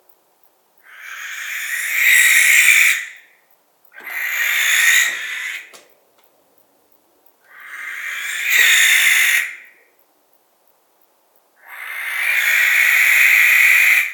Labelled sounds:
Western Barn Owl (Tyto alba)
- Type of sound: song
- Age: adult
- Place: Cologne, Germany
- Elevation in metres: 45
- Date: 2021-05-21 02:00